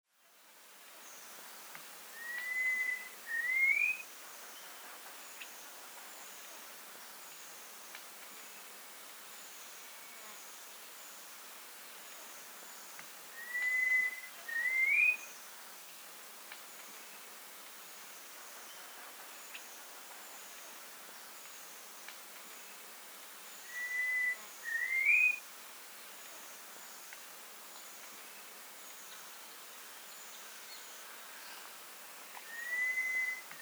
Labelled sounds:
Fraser's Rufous Thrush (Stizorhina fraseri)
- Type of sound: song
- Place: Budongo Forest, Uganda
- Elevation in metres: 1100
- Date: 2015-03-13 10:18